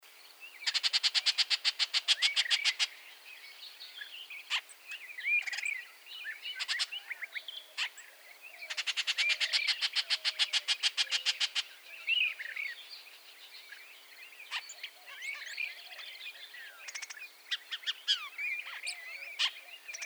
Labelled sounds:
Bullock's Oriole (Icterus bullockii)
- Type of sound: call, dawn song
- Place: Portal, Arizona, United States
- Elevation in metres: 1400
- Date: 2013-06-08 04:35
- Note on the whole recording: another bird giving rattles, but not the other song notes, behind me; this bird was out in the low mesquites away from the riparian